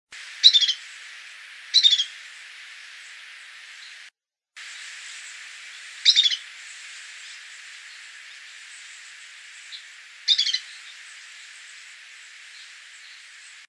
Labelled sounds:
Fork-tailed Tody-Tyrant (Hemitriccus furcatus)
- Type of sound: song
- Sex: male
- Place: Fazenda Angelim, Ubatuba SP, Brazil
- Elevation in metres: 60
- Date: 1999-10-12 00:00